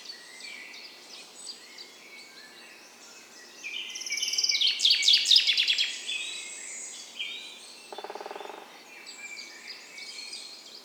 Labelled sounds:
Common Chaffinch (Fringilla coelebs)
- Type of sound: song